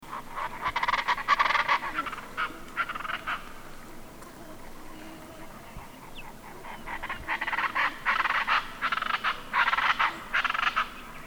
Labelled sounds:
West Mexican Chachalaca (Ortalis poliocephala)
- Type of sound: song
- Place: Oaxaca: West of Tehuantepec (north of rd), Mexico
- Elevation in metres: 100
- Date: 2015-03-24 08:05
- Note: Same bird(s) as XC274744